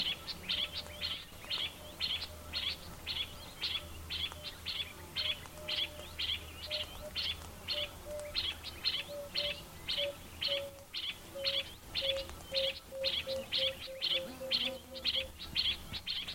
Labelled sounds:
Yellow-breasted Apalis (Apalis flavida)
- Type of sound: call
- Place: Port Alfred, Western District, Eastern Cape, South Africa
- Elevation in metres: 150
- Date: 2016-08-27 10:30